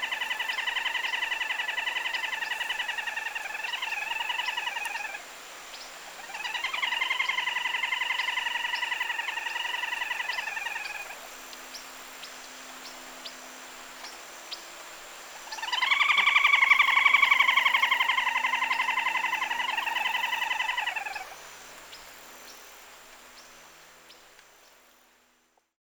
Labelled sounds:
Black-banded Crake (Laterallus fasciatus)
- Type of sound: canto